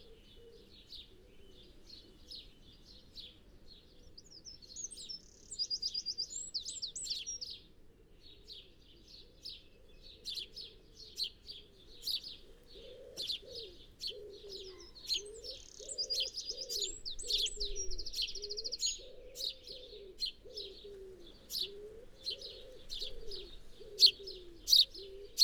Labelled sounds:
House Sparrow (Passer domesticus)
- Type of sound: song